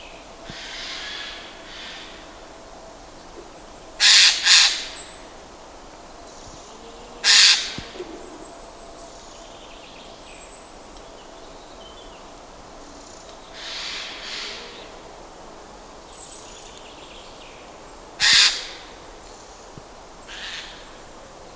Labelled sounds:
Eurasian Jay (Garrulus glandarius)
- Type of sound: call
- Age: adult
- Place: Ploumagoar, Côtes-d'Armor, Bretagne, France
- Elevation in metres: 140
- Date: 2020-07-17 10:30